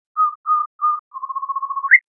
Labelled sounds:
Rufous-and-white Wren (Thryophilus rufalbus)
- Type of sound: song
- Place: Santa Rosa National Park, Costa Rica
- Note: female song